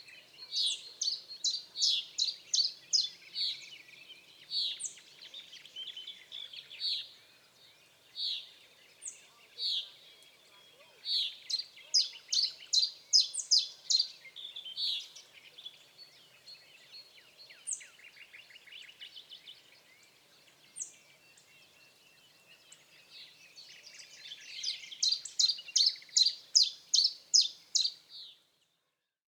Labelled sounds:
Common Chiffchaff (Phylloscopus collybita)
- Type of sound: song